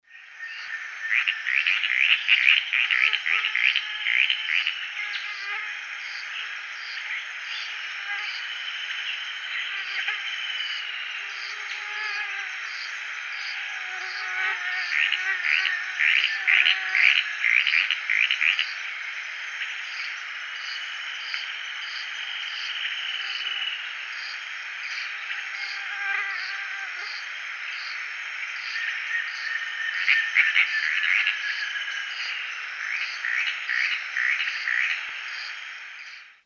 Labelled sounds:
Black-tailed Tityra (Tityra cayana)
- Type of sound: song
- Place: Ocampos, San Rafael, Itapua, Paraguay
- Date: 2001-10-16